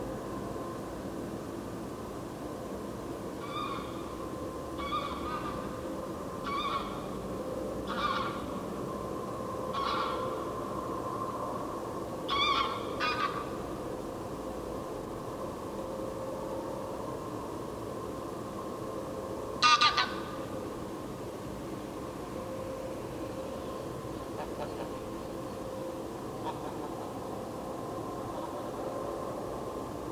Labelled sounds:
Greylag Goose (Anser anser)
- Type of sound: call, flight call
- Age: adult
- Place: Great Britain (near Scopwick), Lincolnshire, England, United Kingdom
- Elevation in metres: 20
- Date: 2020-11-11 00:11
- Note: Recorder runs all night in garden in rural Lincolnshire - no modification to recording, but 300Hz low-cut filter set on recorder